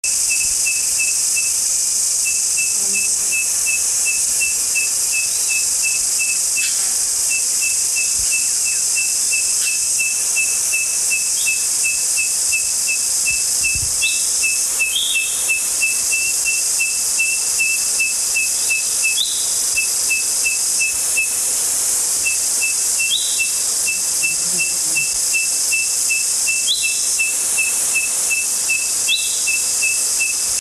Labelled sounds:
Eastern Yellow Robin (Eopsaltria australis)
- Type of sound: song
- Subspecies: ornatus
- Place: Wollemi National Park (near Nullo Mountain), New South Wales, Australia
- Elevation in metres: 650
- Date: 1988-10-22 08:30